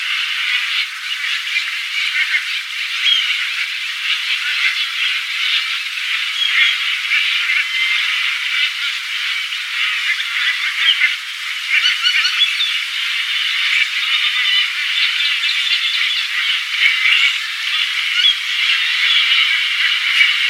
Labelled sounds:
White-faced Ibis (Plegadis chihi)
- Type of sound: call, flight call
- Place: Moovalya Lake oxbow ponds, Parker Strip, San Bernardino County, California, United States
- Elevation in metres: 110
- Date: 2015-07-11 20:00
- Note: Large flock of ibises flying in to roost in the cattail marsh and snags just before dusk. Amplification, low and high pass filters used in Audacity